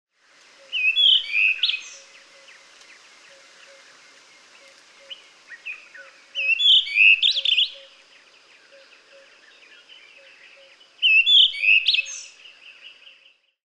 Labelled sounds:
Kurrichane Thrush (Turdus libonyana)
- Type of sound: song
- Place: Kasanka National Park, Northern Province, Zambia
- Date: 2016-09-23 05:30